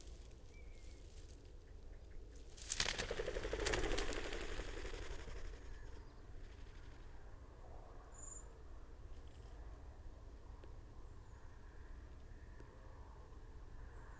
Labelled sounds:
Common Pheasant (Phasianus colchicus)
- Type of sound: wing beats
- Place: Ryedale District, (near West Lutton)North Yorkshire, England, United Kingdom
- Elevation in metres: 100
- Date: 2019-08-12 06:40
- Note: Pheasant wing beats ... not filtered ... parabolic ... background noise